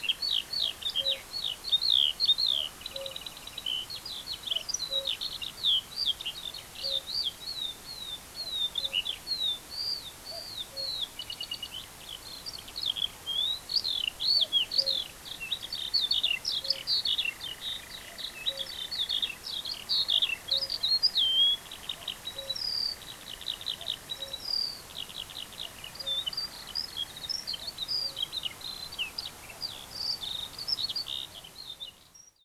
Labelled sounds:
Eurasian Skylark (Alauda arvensis)
- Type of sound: song